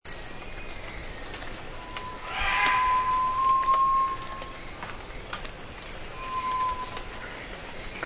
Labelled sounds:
White-throated Tinamou (Tinamus guttatus)
- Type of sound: song
- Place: Belo Monte, right bank of Rio Xingu, Pará, Brazil
- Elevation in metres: 70
- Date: 2008-01-27 06:30